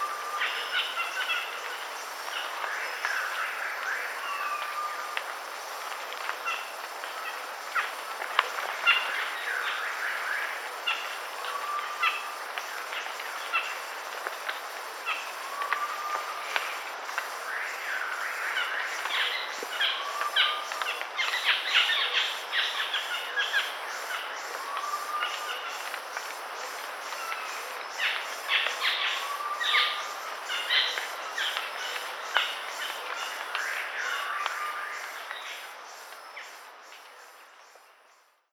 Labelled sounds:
Black Bulbul (Hypsipetes leucocephalus)